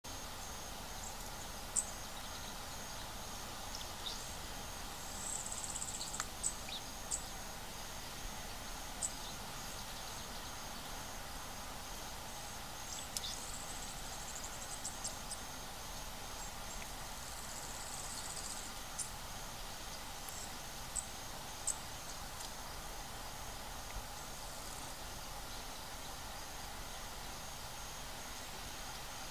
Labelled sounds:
Yellow-crowned Bishop (Euplectes afer)
- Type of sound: call, song
- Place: brazo del este, sevilla, andalucía, Spain
- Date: 2016-09-25